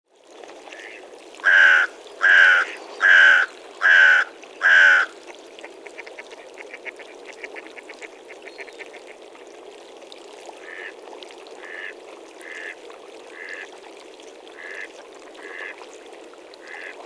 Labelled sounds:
Hooded Crow (Corvus cornix)
- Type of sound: call
- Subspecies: cornix
- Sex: male
- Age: adult
- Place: Gmina Serock (near Serock), Powiat legionowski, Mazowieckie, Poland
- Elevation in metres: 110
- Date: 2021-02-04 08:00